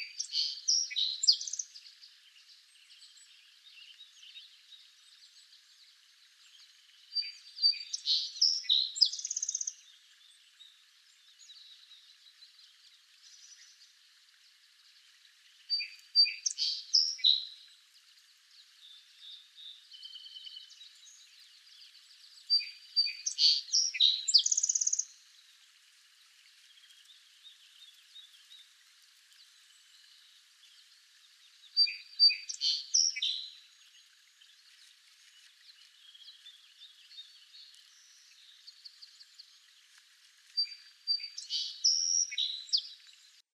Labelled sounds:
Song Sparrow (Melospiza melodia)
- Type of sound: song